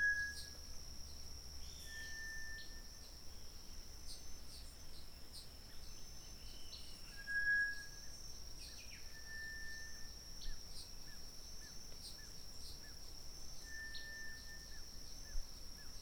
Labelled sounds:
Cinereous Tinamou (Crypturellus cinereus)
- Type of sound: song